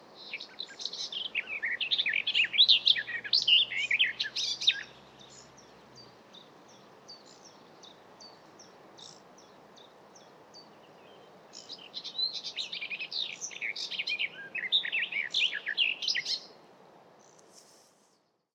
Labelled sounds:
Garden Warbler (Sylvia borin)
- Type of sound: song
- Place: Arrondissement de Bernay (near Manneville-sur-Risle), Eure, Normandy, France
- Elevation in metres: 10
- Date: 2024-04-20 11:41